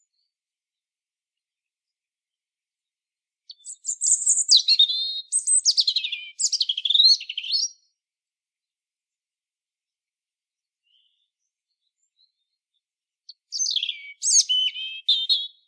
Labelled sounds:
European Robin (Erithacus rubecula)
- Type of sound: song